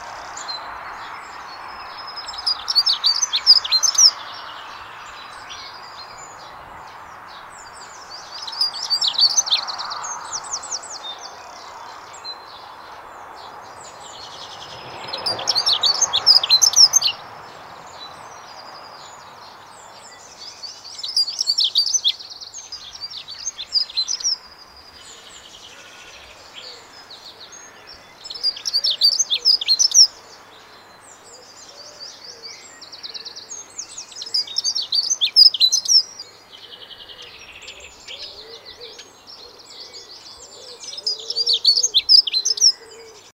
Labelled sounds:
Dunnock (Prunella modularis)
- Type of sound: song